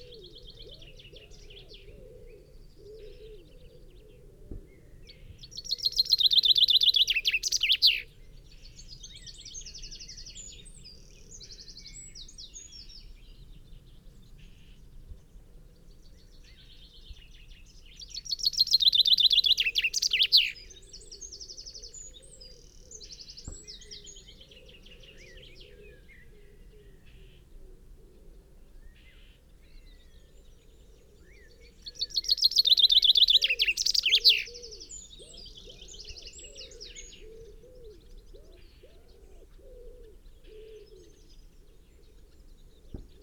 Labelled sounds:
Common Chaffinch (Fringilla coelebs)
- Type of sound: song